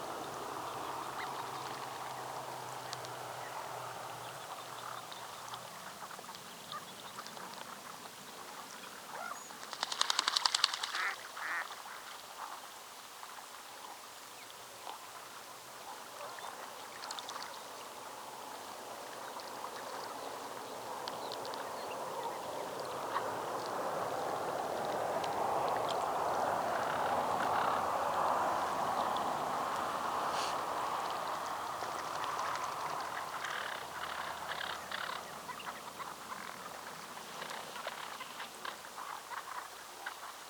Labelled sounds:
Greater Scaup (Aythya marila)
- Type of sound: call